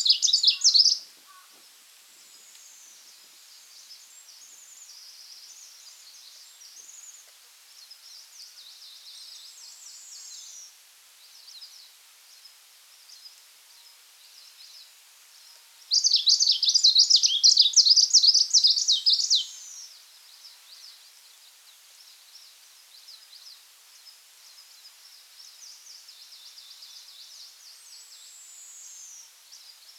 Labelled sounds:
Two-barred Warbler (Phylloscopus plumbeitarsus)
- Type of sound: song